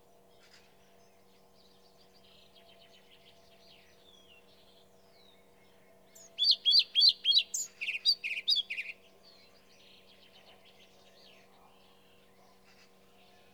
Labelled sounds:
European Pied Flycatcher (Ficedula hypoleuca)
- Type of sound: song